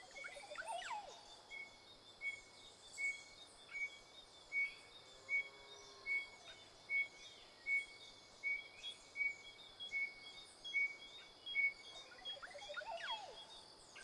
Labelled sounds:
Stripe-breasted Wren (Cantorchilus thoracicus)
- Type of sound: call